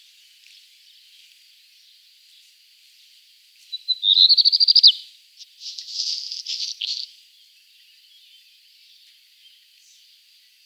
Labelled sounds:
Black Redstart (Phoenicurus ochruros)
- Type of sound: song